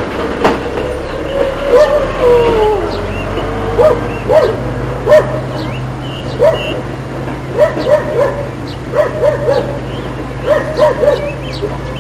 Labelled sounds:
Song Thrush (Turdus philomelos)
- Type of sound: song